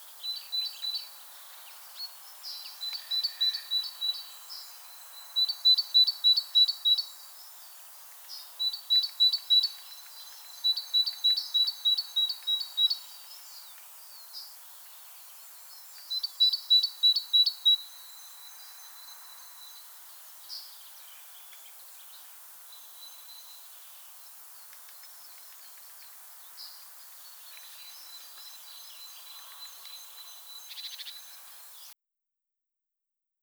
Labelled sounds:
Great Tit (Parus major)